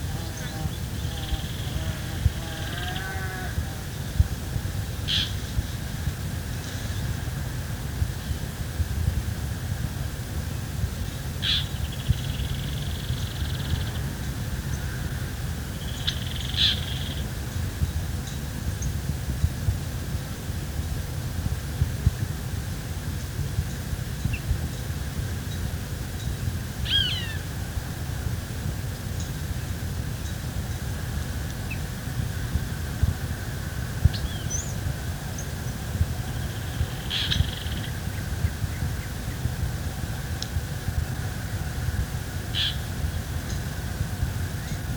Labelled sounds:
Variable Oriole (Icterus pyrrhopterus)
- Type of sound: call